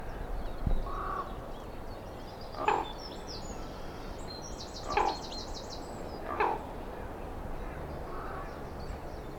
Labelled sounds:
Northern Raven (Corvus corax)
- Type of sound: call
- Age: adult
- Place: Lympne, Kent, England, United Kingdom
- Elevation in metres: 100
- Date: 2022-04-28 08:00
- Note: Pair calling to each other